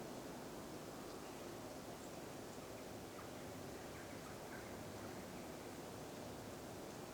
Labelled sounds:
Western Jackdaw (Coloeus monedula)
- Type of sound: flight call, nocturnal flight call
- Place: Wijk bij Duurstede, Utrecht, Netherlands
- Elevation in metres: 4
- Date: 2020-04-06 00:25